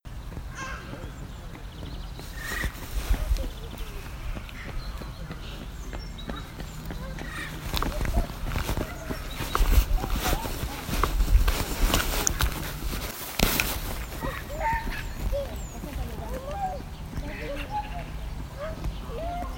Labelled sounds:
Eurasian Jay (Garrulus glandarius)
- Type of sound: call
- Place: Stockholm, Stockholm Municipality, Stockholms län, Sweden
- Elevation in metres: 20
- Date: 2020-03-07 13:00
- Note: Recording normalized. Calls heard at 0:03, 0:07, 0:14 , and 0:17, the last one possibly an imitation of Common Cuckoo, a species not present in Sweden at this time of the year